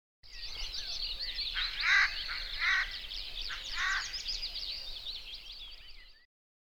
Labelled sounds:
Eurasian Jay (Garrulus glandarius)
- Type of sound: call
- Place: Gmina Janowo, nidzicki, warmińsko-mazurskie, Poland
- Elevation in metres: 140
- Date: 2019-05-31 07:30